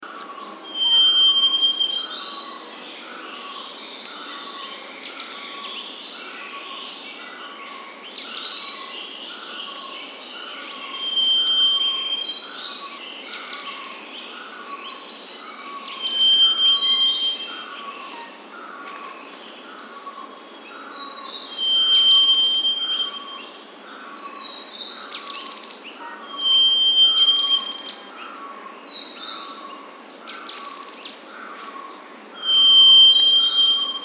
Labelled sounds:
Green Cochoa (Cochoa viridis)
- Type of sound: song
- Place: Mishmi, rd up to Muyudia c1500-1700m, Arunachal Pradesh, India
- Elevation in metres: 1500
- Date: 2013-04-09 15:58
- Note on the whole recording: Same individual as on XC157706, XC157707